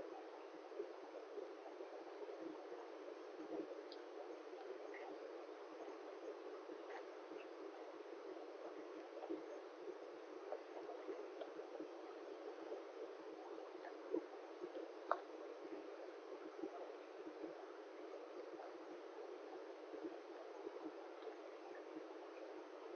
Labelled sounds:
Tawny Owl (Strix aluco)
- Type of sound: call